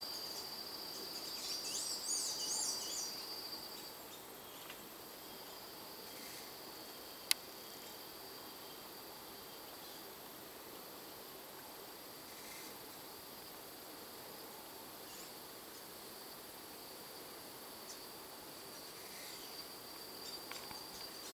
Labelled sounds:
Blue-grey Tanager (Thraupis episcopus)
- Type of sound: song
- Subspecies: coelestis
- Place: San José de Payamino, Loreto, Orellana, Ecuador
- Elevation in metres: 300
- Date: 2019-03-30 08:30